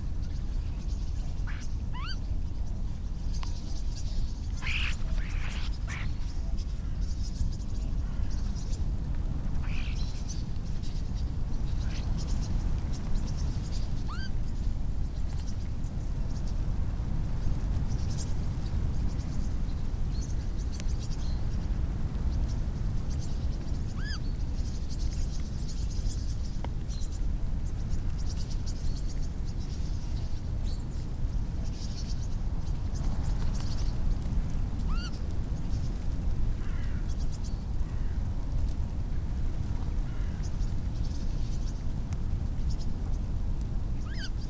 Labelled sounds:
Common Starling (Sturnus vulgaris)